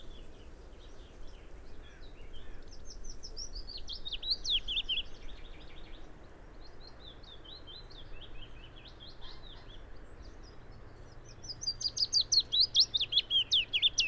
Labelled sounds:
Willow Warbler (Phylloscopus trochilus)
- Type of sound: song
- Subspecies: trochilus
- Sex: male
- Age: adult
- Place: Ryedale District (near West Lutton), North Yorkshire, England, United Kingdom
- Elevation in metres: 100
- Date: 2020-04-20 07:23